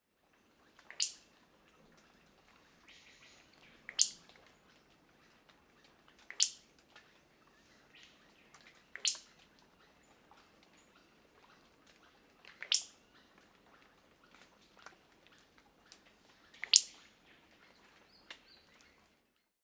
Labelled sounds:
Lesser Melampitta (Melampitta lugubris)
- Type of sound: call
- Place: near Kumul Lodge, Enga province, Papua New Guinea
- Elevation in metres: 2400
- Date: 2012-07-24 07:30
- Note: Softer calls